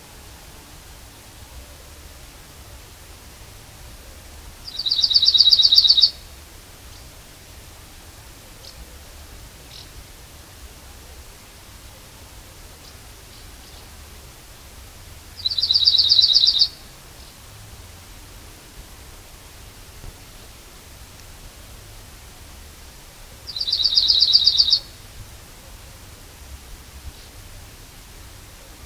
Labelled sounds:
Cirl Bunting (Emberiza cirlus)
- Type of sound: song